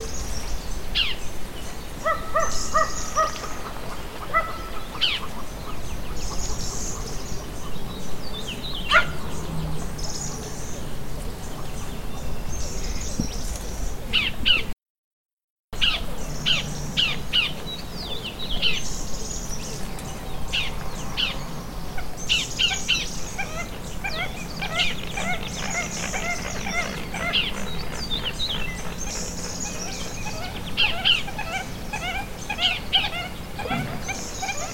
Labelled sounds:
House Wren (Troglodytes aedon)
- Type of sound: call, song
- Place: Hostal Xieti, Vereda Guáquira, Lago de Tota (5.553, -72.950) - Tota, Boyacá, Colombia
- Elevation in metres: 3015
- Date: 2020-06-22 08:00